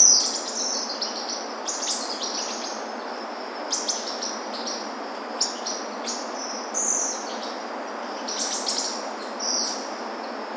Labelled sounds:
Olive-green Tanager (Orthogonys chloricterus)